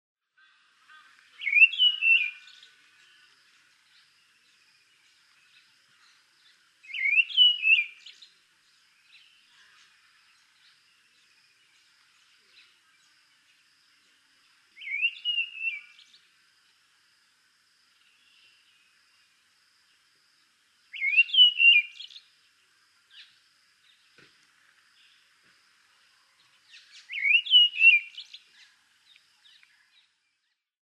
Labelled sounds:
Kurrichane Thrush (Turdus libonyana)
- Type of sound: song
- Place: Letaba area, Kruger National Park, Limpopo, South Africa
- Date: 2013-02-10 08:00